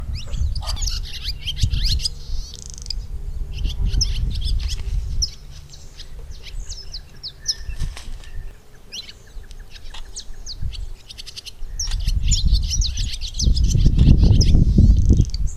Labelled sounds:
Barn Swallow (Hirundo rustica)
- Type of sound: duet, song
- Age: adult
- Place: Lixão de Firminópolis, State of Goiás, Brazil
- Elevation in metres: 700
- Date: 2024-02-12 9:08
- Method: in the hand